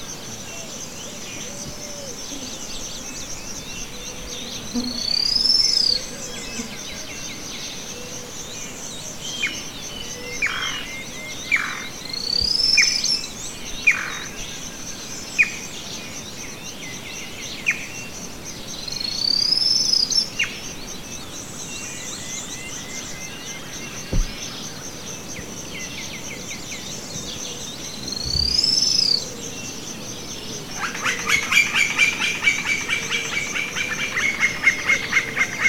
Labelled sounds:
Plain Inezia (Inezia inornata)
- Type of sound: song